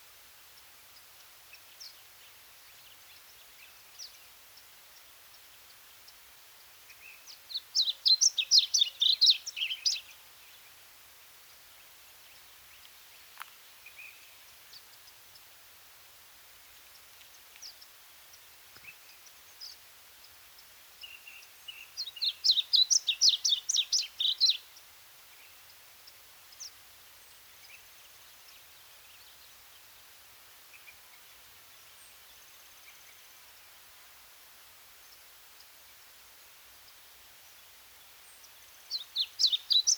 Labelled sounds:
Varied Bunting (Passerina versicolor)
- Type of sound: song